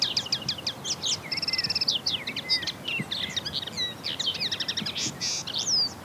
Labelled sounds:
Common Linnet (Linaria cannabina)
- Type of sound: song
- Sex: male
- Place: Salinas da Ribeira do Almargem, Tavira, Faro, Portugal
- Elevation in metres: 0
- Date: 2020-05-09 08:29